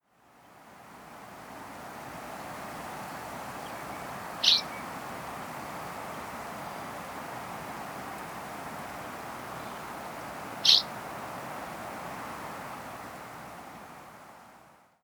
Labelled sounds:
Bluethroat (Luscinia svecica)
- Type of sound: call
- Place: Luz de Tavira, Tavira, Faro, Portugal
- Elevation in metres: 0
- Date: 2020-01-16 14:59